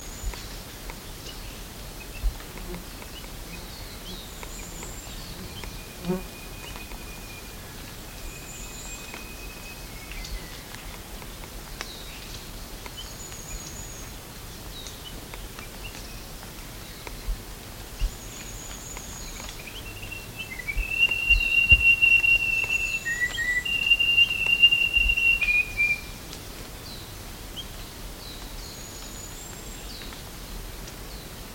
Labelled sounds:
Plain Gerygone (Gerygone inornata)
- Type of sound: song
- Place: Timor Barat, Gunung Mutis, Indonesia
- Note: Previously published on AVoCet as AV5168. Certainty: 100%. ID determined by: not specifically indicated; recordist normally sees birds recorded and indicates if any question; matches XC cuts. GPS: GoogleEarth. Recorded April 21-22, 1999